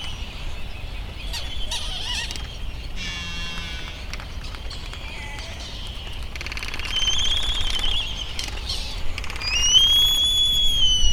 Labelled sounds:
Laysan Albatross (Phoebastria immutabilis)